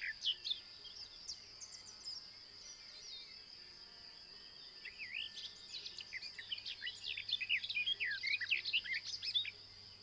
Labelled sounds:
Garden Warbler (Sylvia borin)
- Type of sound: song